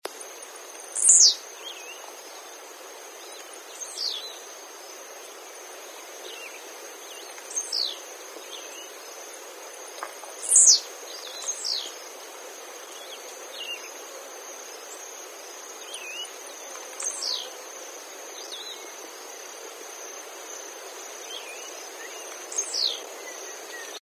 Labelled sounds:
Blue-black Grassquit (Volatinia jacarina)
- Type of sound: song
- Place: Emas National Park, Goias state, Brazil
- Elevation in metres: 830
- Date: 2008-03-04 7:52